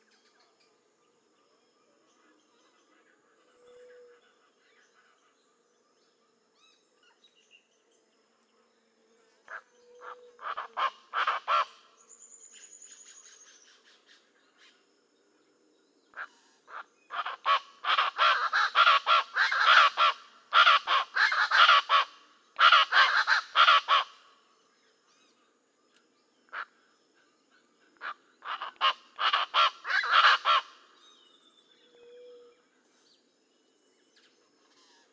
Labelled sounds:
Speckled Chachalaca (Ortalis guttata)